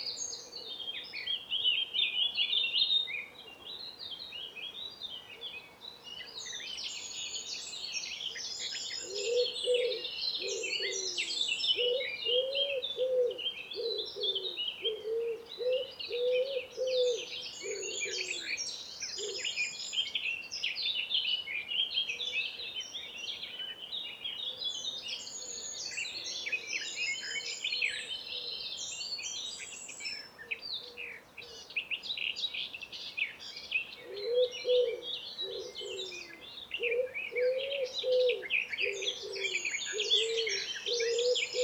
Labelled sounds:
Garden Warbler (Sylvia borin)
- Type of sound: song